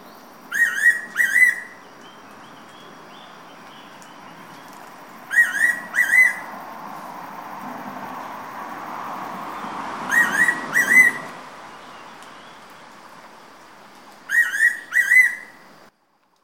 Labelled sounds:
Fairy Pitta (Pitta nympha)
- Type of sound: song